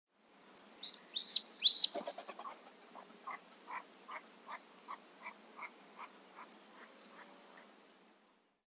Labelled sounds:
Brazilian Teal (Amazonetta brasiliensis)
- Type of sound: call
- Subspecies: ipecutiri
- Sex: male
- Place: Estancia El Potrero, Gualeguaychu_Entre Rios, Argentina